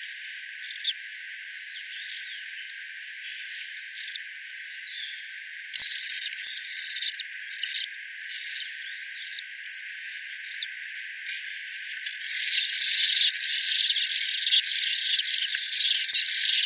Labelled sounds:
European Pied Flycatcher (Ficedula hypoleuca)
- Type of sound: begging call